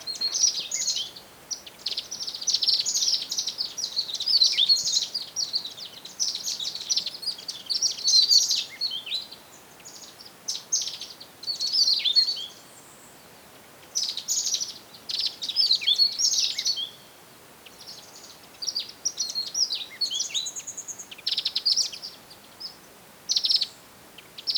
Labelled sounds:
Reunion Olive White-eye (Zosterops olivaceus)
- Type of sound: call
- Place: Saint-Denis, Saint Denis, France
- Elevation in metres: 1200
- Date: 2014-11-09 17:30